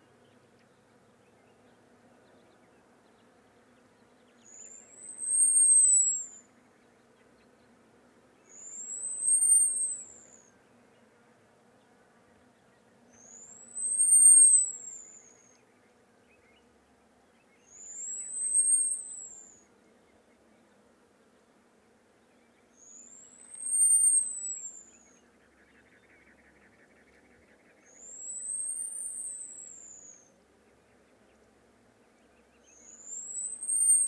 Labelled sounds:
Costa's Hummingbird (Calypte costae)
- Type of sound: call